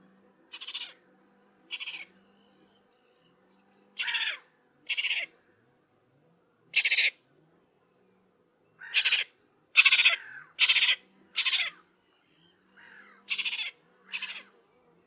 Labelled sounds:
Black-headed Gull (Chroicocephalus ridibundus)
- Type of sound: begging call, call
- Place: Robertsfors Ö, Robertsfors Municipality, Västerbottens län, Sweden
- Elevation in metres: 0
- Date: 2018-07-16 19:30
- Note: Juvenile begging from an adult on the breeding grounds